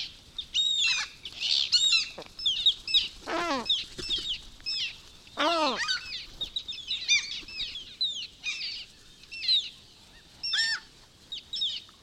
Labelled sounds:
Great Black-backed Gull (Larus marinus)
- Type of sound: call